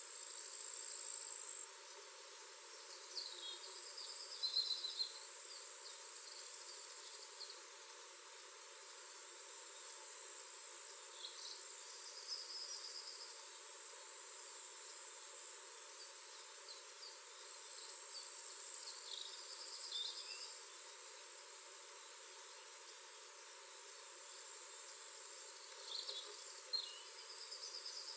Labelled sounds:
European Robin (Erithacus rubecula)
- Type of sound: song